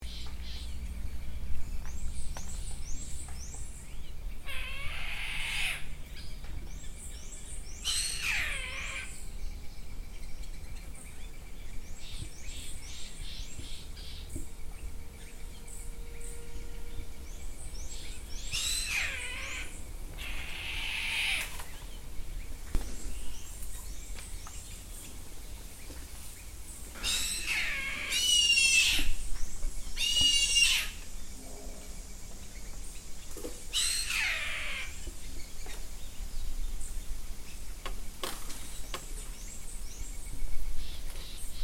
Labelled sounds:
Yellow-headed Caracara (Milvago chimachima)
- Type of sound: alarm call
- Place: Guaduas, Guaduas, Cundinamarca, Colombia
- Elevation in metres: 1000
- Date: 2017-04-09 09:30
- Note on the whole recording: Third cut of the males recorded at XC428619. Same conditions that the previous recordings